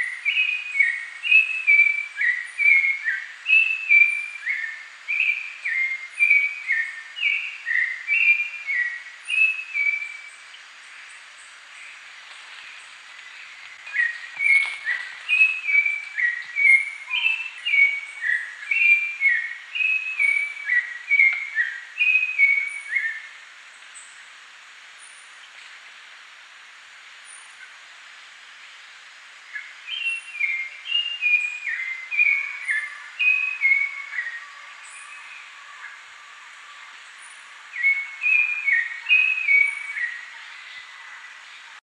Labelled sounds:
Hauxwell's Thrush (Turdus hauxwelli)
- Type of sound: song